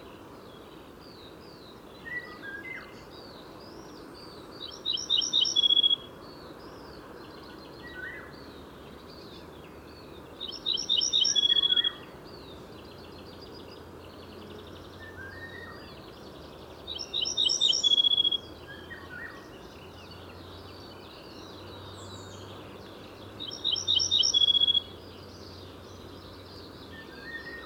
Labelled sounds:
Ortolan Bunting (Emberiza hortulana)
- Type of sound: song